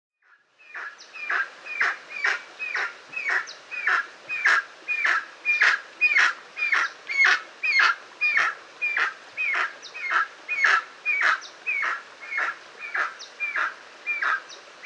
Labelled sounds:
Red-faced Guan (Penelope dabbenei)